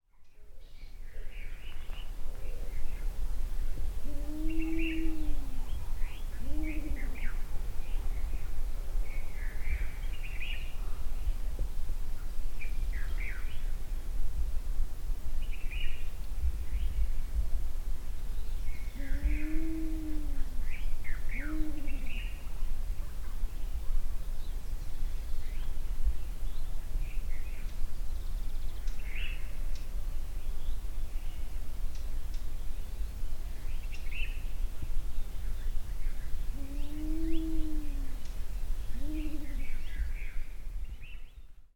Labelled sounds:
Arabian Eagle-Owl (Bubo milesi)
- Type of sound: call
- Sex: male
- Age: adult
- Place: Al Soudah Waterfall, Saudi Arabia
- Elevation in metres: 2600
- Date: 2022-03-29 05:30
- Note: Male calling from roosting ledge soon after arriving to roost; female already hidden in vegetation on cliff nearby.Same bird as featured in XC714954. Three calls from male on cliff prior to settling down to roost